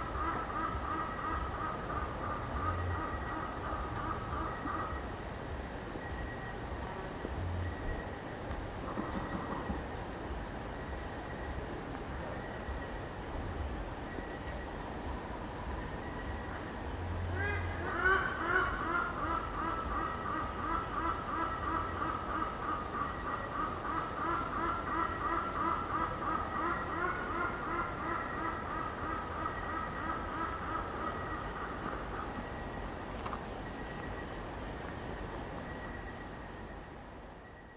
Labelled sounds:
Black-and-white-casqued Hornbill (Bycanistes subcylindricus)
- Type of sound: call